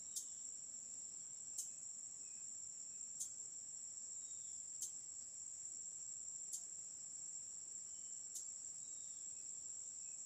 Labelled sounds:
Orange-billed Sparrow (Arremon aurantiirostris)
- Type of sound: call
- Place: Tundo trail, Bahía Solano, Colombia
- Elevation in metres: 40
- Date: 2017-03-29 09:00